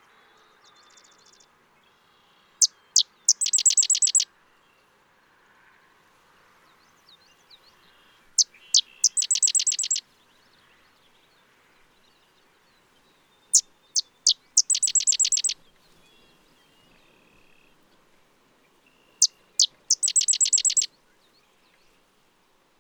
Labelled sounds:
Sedge Wren (Cistothorus stellaris)